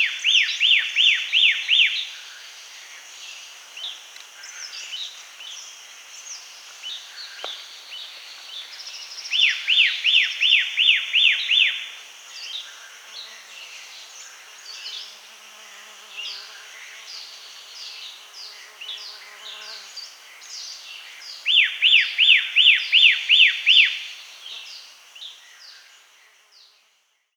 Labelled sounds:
Himalayan Cutia (Cutia nipalensis)
- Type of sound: song